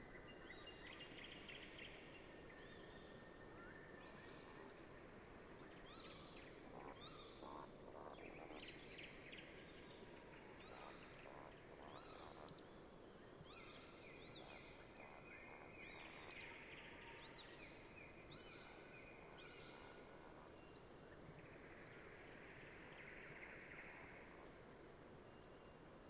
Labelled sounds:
Eurasian Woodcock (Scolopax rusticola)
- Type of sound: Song
- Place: Sandemar, Sweden
- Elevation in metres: 15
- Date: 2012-05-22
- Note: Recorded at night, roding male